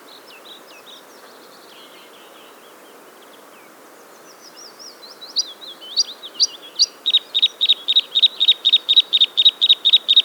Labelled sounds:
Bluethroat (Luscinia svecica)
- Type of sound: song